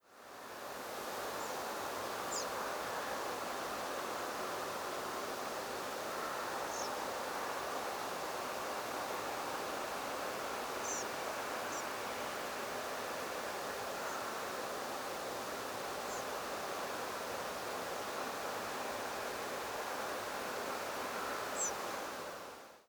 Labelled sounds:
European Pied Flycatcher (Ficedula hypoleuca)
- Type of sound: nocturnal flight call
- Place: Tarnos, Landes, Nouvelle-Aquitaine, France
- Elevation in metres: 40
- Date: 2021-08-11 04:31